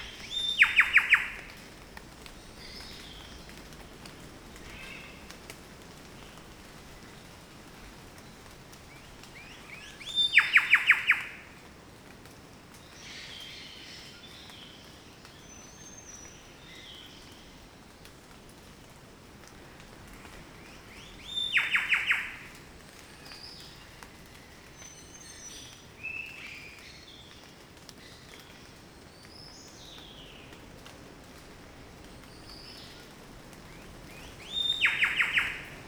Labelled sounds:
Bower's Shrikethrush (Colluricincla boweri)
- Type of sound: song